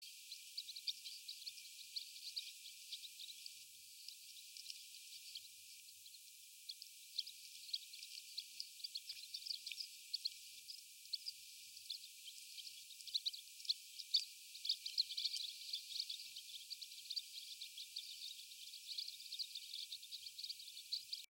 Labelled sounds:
Sanderling (Calidris alba)
- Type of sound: call
- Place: Parque Nacional da Lagoa do Peixe - Mostardas, Rio Grande do Sul, Brazil
- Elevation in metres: 0
- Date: 2008-10-18 16:55
- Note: frequency filtered because of wind